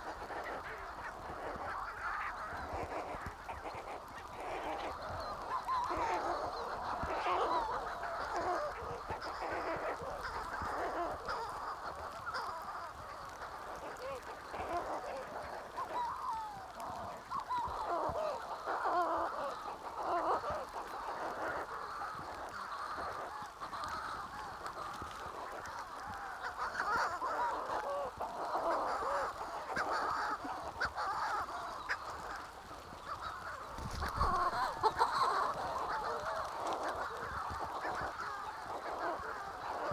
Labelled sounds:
Manx Shearwater (Puffinus puffinus)
- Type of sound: call